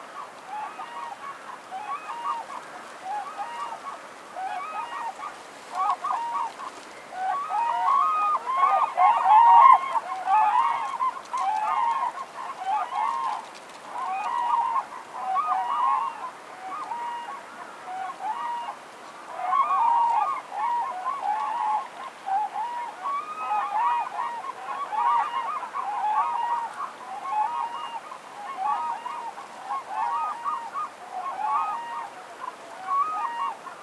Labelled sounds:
Black-necked Crane (Grus nigricollis)
- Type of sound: call
- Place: Phobjika Valley, Wangdu Phodrang, Bhutan
- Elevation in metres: 2900
- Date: 2012-11-09 06:30
- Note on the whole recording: A total of 104 were seen in several groups milling about in the marshy area in the center of the valley. A bit windy and cold this morning but the cranes were still bugling